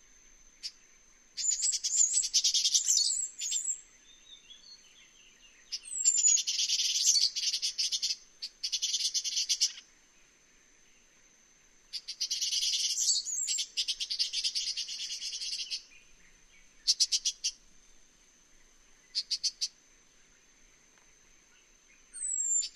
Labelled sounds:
Yellow-eyed Black Flycatcher (Melaenornis ardesiacus)